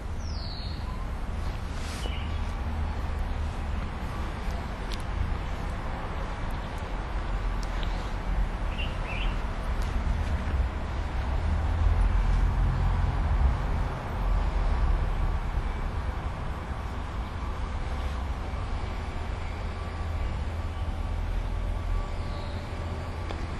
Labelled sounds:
European Greenfinch (Chloris chloris)